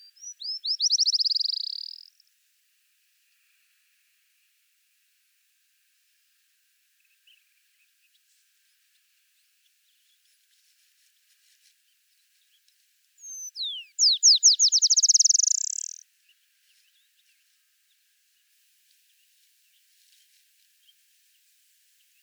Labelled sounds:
Black-chinned Sparrow (Spizella atrogularis)
- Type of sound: song